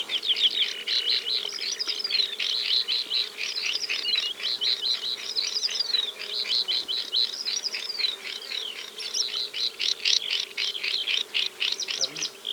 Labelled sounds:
Swinhoe's Snipe (Gallinago megala)
- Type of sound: song
- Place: Kabansky District, Buryatiya Republits, Russian Federation
- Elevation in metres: 460
- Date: 2019-06-22 05:00